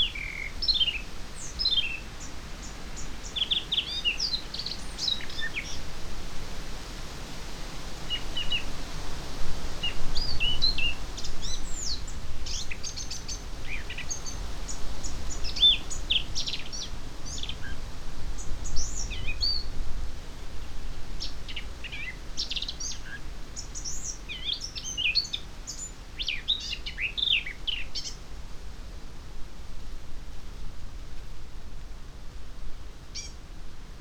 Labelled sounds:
Eurasian Blackcap (Sylvia atricapilla)